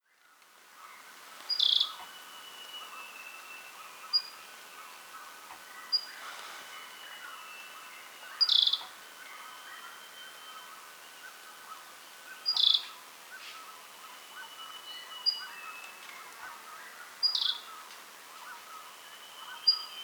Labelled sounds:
Little Pied Flycatcher (Ficedula westermanni)
- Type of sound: call, song
- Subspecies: australorientis
- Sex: male
- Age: adult
- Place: Doi Lang West Slope, Doi Pha Hom Pok National Park, Fang, Chiang Mai, Thailand
- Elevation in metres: 1700
- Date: 2023-04-11 18:19